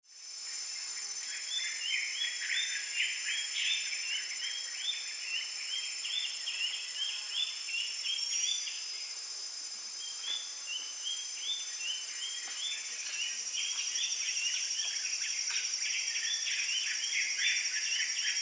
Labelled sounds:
White-starred Robin (Pogonocichla stellata)
- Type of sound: song
- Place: School Trail, Ruhija, Bwindi Impenetrable Forest, Uganda
- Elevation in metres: 2300
- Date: 2015-02-26 15:56
- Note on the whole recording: Habitat: disturbed montane forest, plantation